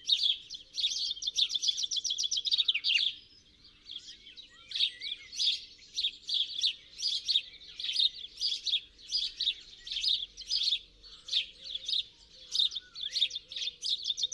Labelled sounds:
House Sparrow (Passer domesticus)
- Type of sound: call